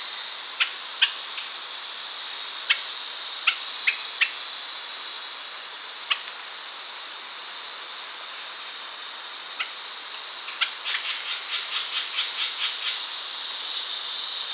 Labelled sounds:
Black-cheeked Ant Tanager (Habia atrimaxillaris)
- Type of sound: call